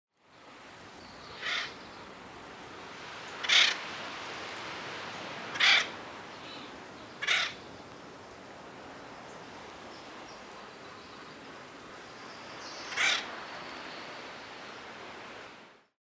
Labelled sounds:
Acorn Woodpecker (Melanerpes formicivorus)
- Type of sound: call
- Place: Prisoner's Harbor, Santa Cruz Island, Santa Barbara Co., California, United States
- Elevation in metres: 0
- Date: 2017-02-12 13:37